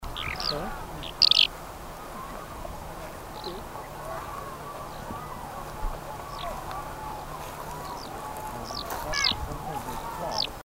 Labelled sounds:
Oriental Skylark (Alauda gulgula)
- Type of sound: call
- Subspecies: vernayi
- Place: Phobjika Valley, Wangdu Phodrang, Bhutan
- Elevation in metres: 2900
- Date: 2012-11-08 13:30
- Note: Several bird seen well here flushing from in front of us and circling round the damp grassy areas of the valley